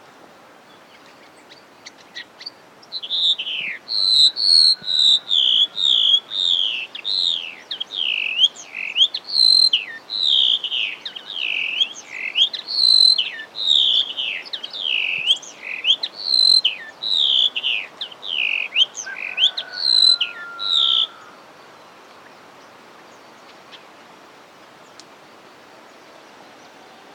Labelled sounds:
Golden-bellied Gerygone (Gerygone sulphurea)
- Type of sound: song
- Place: Kelimutu, Kabupaten Ende, Nusa Tenggara Timur, Indonesia
- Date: 1998-08-25